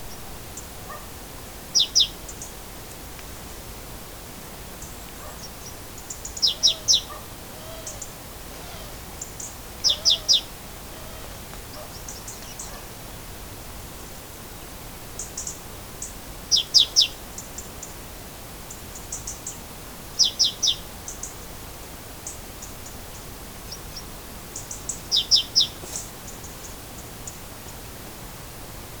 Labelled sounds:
Great Tit (Parus major)
- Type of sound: call
- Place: Vila Nova de Cacela, Vila Real de Santo António, Faro, Portugal
- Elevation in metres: 0
- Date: 2019-01-05 17:16